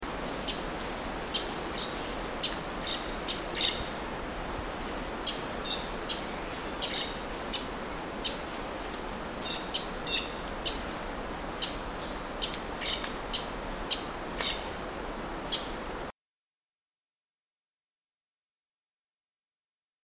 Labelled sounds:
Wilson's Warbler (Cardellina pusilla)
- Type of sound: call
- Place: am Mexico Mexico, Chiapas El Triunfo
- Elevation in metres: 1900
- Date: 2012-02-28 11:00